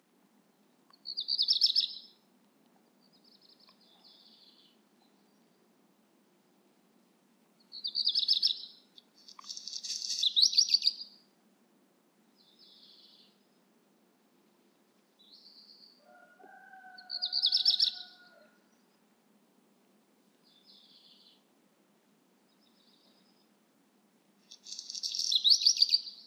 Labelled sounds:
Black Redstart (Phoenicurus ochruros)
- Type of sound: song
- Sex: male
- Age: adult
- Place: Friedersdorf (LDS), Bahnhofstr. (near Heidesee), Brandenburg, Germany
- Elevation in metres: 40
- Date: 2020-06-15 03:21